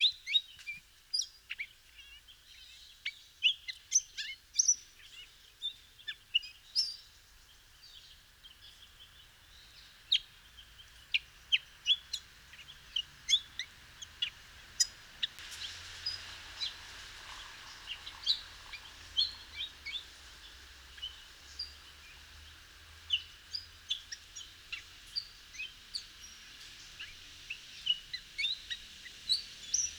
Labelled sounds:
Grey Silky-flycatcher (Ptiliogonys cinereus)
- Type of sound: song
- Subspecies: cinereus
- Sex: female
- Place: MEX, Oax, oaxaca Jardin Botanico, Mexico
- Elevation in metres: 1600
- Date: 2020-12-27 11:00